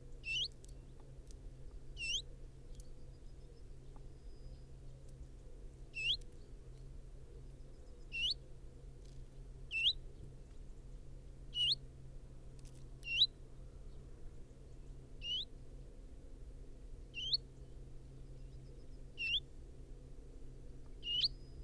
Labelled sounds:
Willow Warbler (Phylloscopus trochilus)
- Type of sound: call